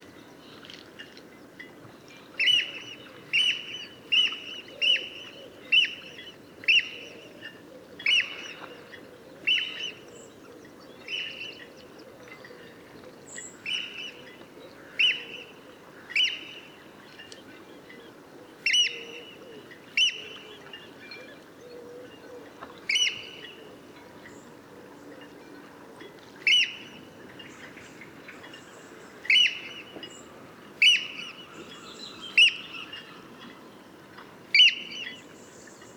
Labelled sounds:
Eurasian Oystercatcher (Haematopus ostralegus)
- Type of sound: flight call
- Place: Plouézec, Côtes-d'Armor, Bretagne, France
- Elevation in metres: 50
- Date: 2014-08-14